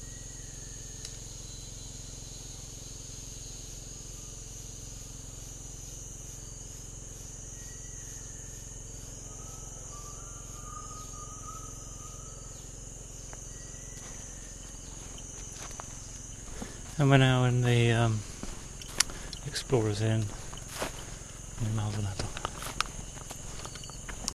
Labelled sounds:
Undulated Tinamou (Crypturellus undulatus)
- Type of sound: song